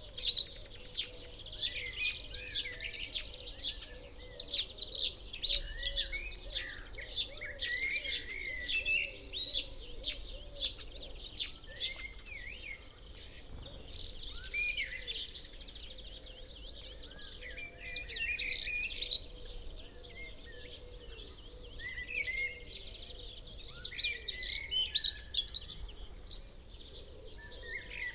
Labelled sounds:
Eurasian Tree Sparrow (Passer montanus)